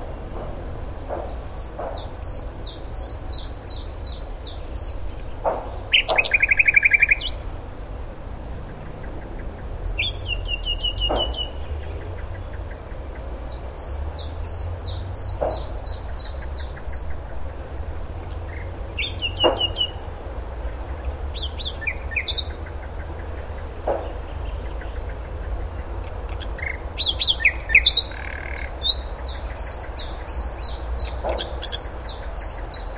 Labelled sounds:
Common Nightingale (Luscinia megarhynchos)
- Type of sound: song